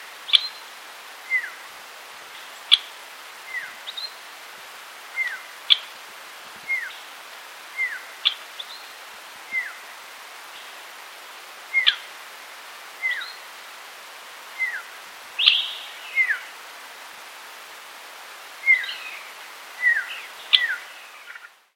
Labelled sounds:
African Goshawk (Accipiter tachiro)
- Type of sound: flight call
- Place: Southwell, near Kenton on Sea, Eastern Cape, South Africa
- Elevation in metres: 200
- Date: 2021-06-15 10:45
- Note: Calling while flying over a forested valley